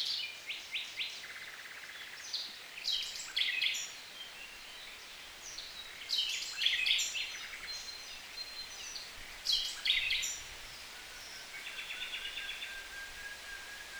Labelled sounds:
Common Nightingale (Luscinia megarhynchos)
- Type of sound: song